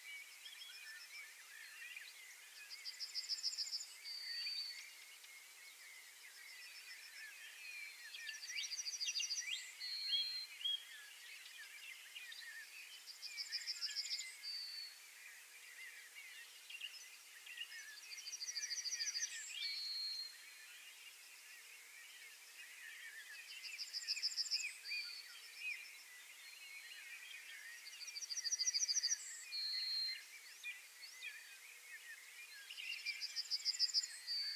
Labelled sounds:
Yellowhammer (Emberiza citrinella)
- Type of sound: song